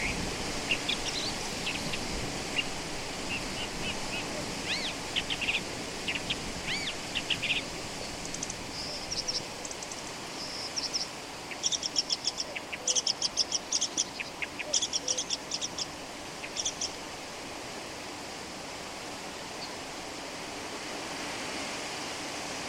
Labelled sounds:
Red-backed Shrike (Lanius collurio)